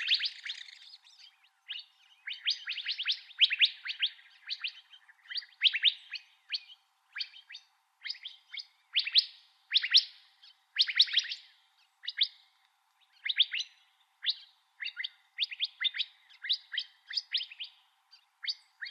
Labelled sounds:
Curve-billed Thrasher (Toxostoma curvirostre)